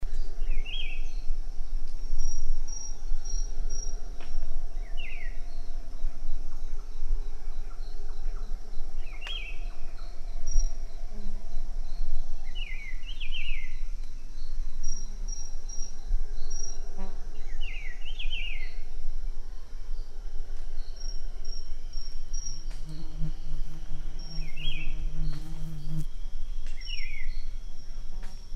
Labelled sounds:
Buff-throated Saltator (Saltator maximus)
- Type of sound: song
- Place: Reserva Natural da Vale do Rio Doce, ES, Brazil
- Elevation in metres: 40
- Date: 2001-01-24 08:45
- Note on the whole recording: lowland humid forest - single bird in 20-25m high emergent